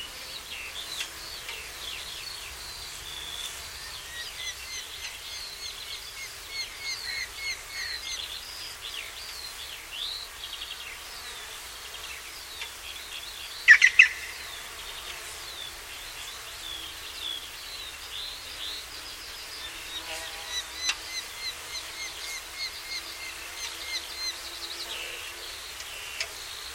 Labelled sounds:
Eurasian Hobby (Falco subbuteo)